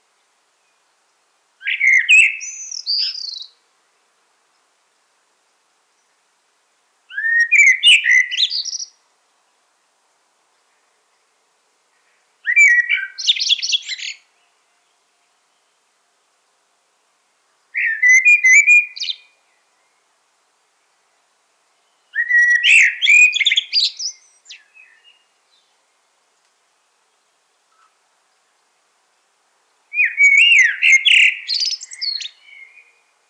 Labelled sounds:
Common Blackbird (Turdus merula)
- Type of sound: song